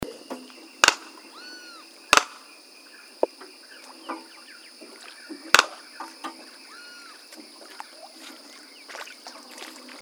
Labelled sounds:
Jabiru (Jabiru mycteria)
- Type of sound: bill claps
- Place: S Pocone on Transpantaneira, Mato Grosso, Brazil
- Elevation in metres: 115
- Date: 2011-02-21 16:10
- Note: Probably 'warning' sounds from an adult as it approached our boat (on the Rio Claro) to accept fish thrown to it (10m off mic)